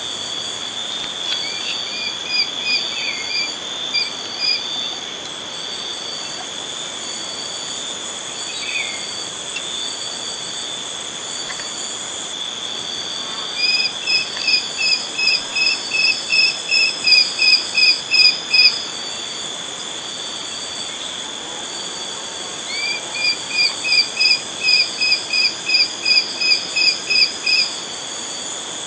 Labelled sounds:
Bat Falcon (Falco rufigularis)
- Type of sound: song
- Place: Presidente Figueiredo, Amazonas, Brazil
- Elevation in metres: 70
- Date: 2019-08-02 17:37